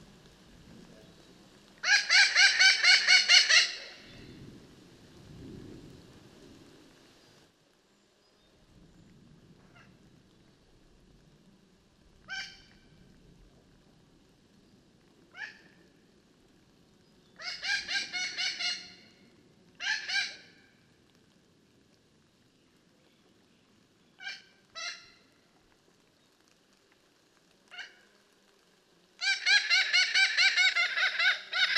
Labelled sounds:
Thick-billed Parrot (Rhynchopsitta pachyrhyncha)
- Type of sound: call